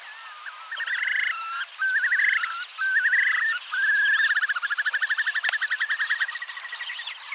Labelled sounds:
Hudsonian Whimbrel (Numenius hudsonicus)
- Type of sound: song
- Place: Topolobampo, Ahome, Sinaloa, Mexico
- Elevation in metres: 40
- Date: 2020-04-21 07:30